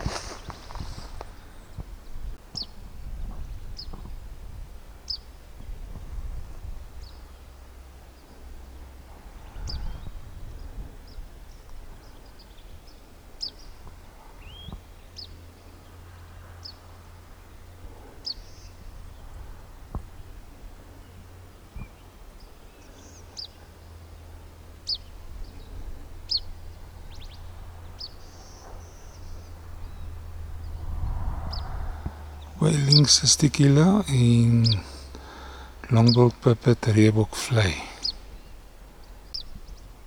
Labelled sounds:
Wailing Cisticola (Cisticola lais)
- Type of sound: call